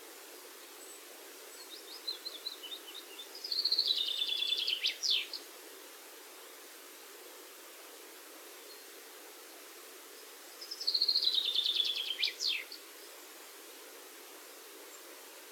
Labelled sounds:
Common Chaffinch (Fringilla coelebs)
- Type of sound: song